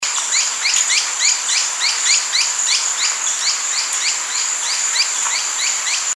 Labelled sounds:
Long-tailed Hermit (Phaethornis superciliosus)
- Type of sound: flight call
- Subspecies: superciliosus
- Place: Iwokrama Forest, Guyana
- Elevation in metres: 50
- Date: 2006-11-23 15:39